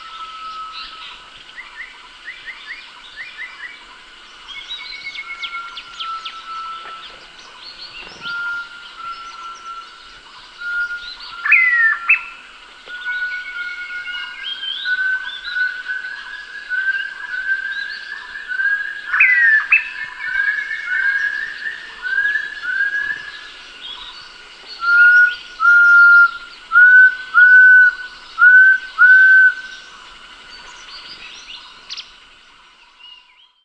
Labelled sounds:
Rufous-throated Partridge (Arborophila rufogularis)
- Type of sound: song